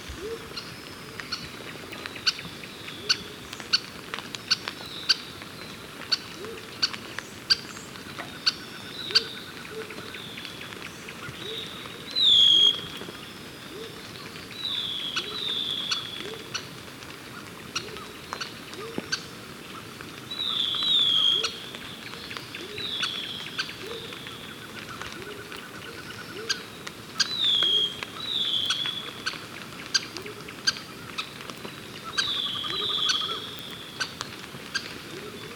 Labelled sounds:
Plumbeous-backed Thrush (Turdus reevei)
- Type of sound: call